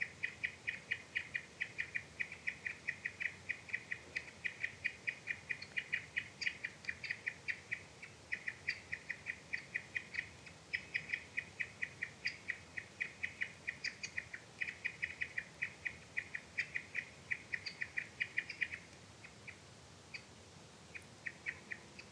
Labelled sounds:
Parrot Crossbill (Loxia pytyopsittacus)